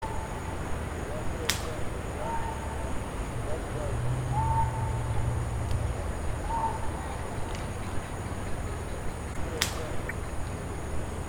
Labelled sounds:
Great Curassow (Crax rubra)